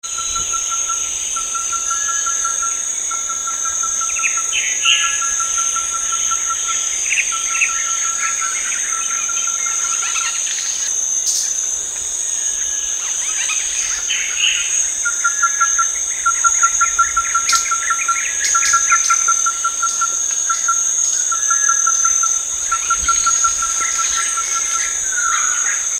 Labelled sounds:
Yellow-throated Tinkerbird (Pogoniulus subsulphureus)
- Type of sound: song
- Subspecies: flavimentum
- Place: Korup National Park, Cameroon
- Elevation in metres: 50
- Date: 2012-03-29